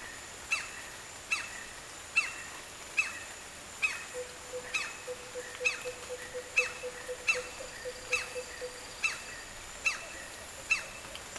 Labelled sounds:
White-bellied Woodpecker (Dryocopus javensis)
- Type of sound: call